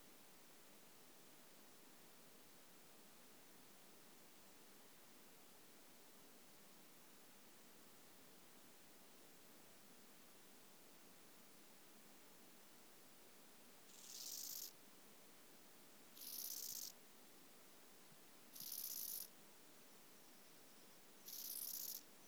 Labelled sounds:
Eisentraut's Bow-winged Grasshopper (Chorthippus eisentrauti)
- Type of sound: calling song